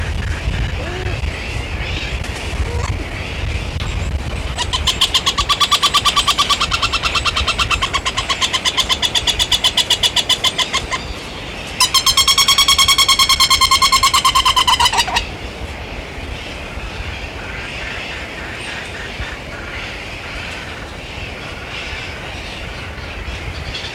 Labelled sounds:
Phoenix Petrel (Pterodroma alba)
- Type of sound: call
- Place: Motu Tabu, Kiritimati, Kiribati
- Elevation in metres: 1